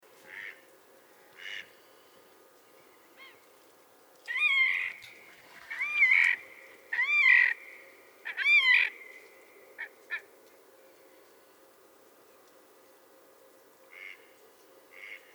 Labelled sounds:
Horned Grebe (Podiceps auritus)
- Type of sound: alarm call, call, duet
- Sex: female, male
- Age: adult
- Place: Hamar, Hedmark, Norway
- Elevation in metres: 200
- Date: 2022-05-17 23:43
- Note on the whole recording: Alarming and conflicting